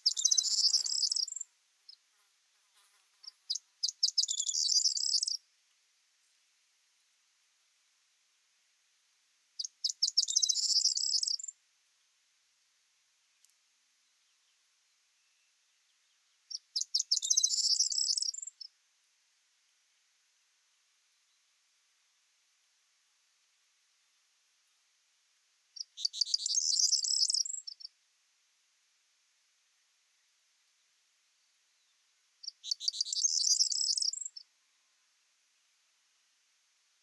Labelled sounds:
Corn Bunting (Emberiza calandra)
- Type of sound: song